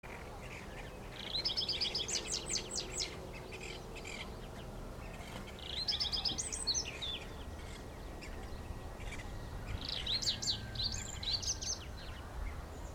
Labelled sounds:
Common Redstart (Phoenicurus phoenicurus)
- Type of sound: song
- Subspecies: samamisicus
- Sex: male
- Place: Cəngəmiran, Lerik, Ardabil Province, Azerbaijan
- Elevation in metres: 1100
- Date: 2019-04-05 07:00